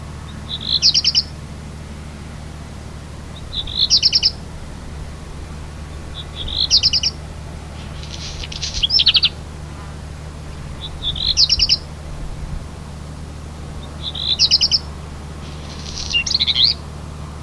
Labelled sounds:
Black Redstart (Phoenicurus ochruros)
- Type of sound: song
- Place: Maden Yolu, Yahyalı, Turkey
- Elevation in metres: 2700
- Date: 2018-07-08 09:00